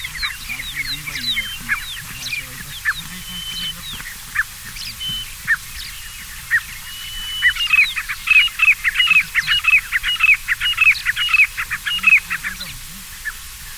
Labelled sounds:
Grey Francolin (Ortygornis pondicerianus)
- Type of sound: call, song
- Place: Desert National Park, Thar Desert, near Jaisalmer, Rajasthan, India
- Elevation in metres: 170
- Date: 2016-01-14 07:00